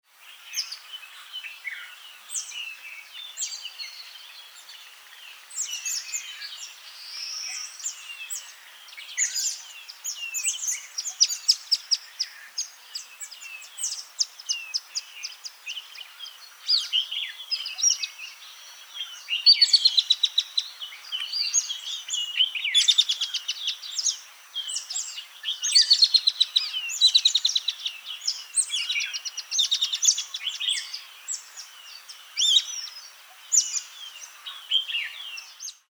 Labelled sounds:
Speckled Mousebird (Colius striatus)
- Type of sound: call
- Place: Bunyangabu, Kabarole, Western Region, Uganda
- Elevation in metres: 1300
- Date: 2015-03-04 11:18
- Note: Small group foraging in shrubs and long grass. Habitat: shrubland, secondary evergreen forest